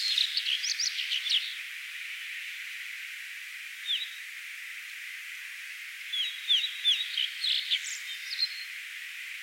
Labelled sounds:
Alpine Accentor (Prunella collaris)
- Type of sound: song
- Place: Gemeinde Sölden, Imst, Tirol, Austria
- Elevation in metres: 2800
- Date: 2017-07-11 12:00